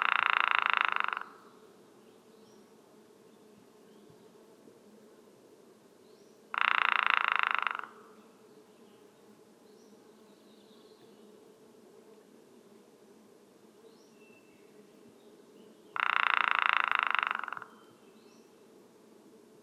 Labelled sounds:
Hairy Woodpecker (Leuconotopicus villosus)
- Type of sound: drumming